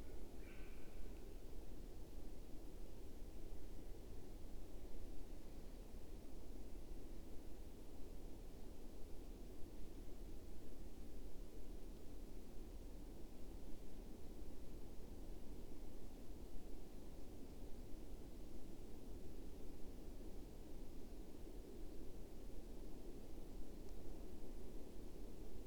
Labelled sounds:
Great Grey Owl (Strix nebulosa)
- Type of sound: song